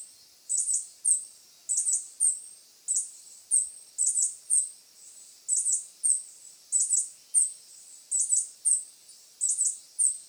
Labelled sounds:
Great-billed Hermit (Phaethornis malaris)
- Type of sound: song